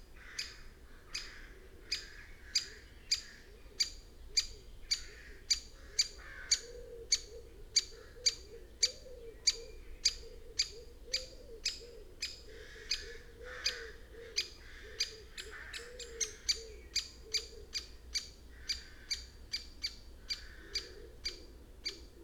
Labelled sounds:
Great Spotted Woodpecker (Dendrocopos major)